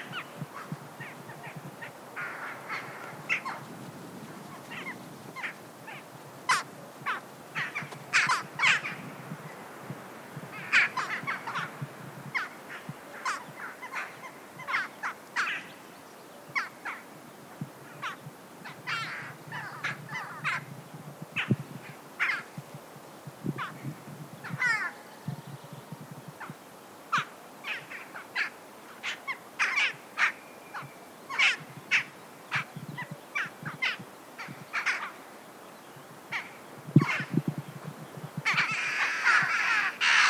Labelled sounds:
Daurian Jackdaw (Coloeus dauuricus)
- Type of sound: flight call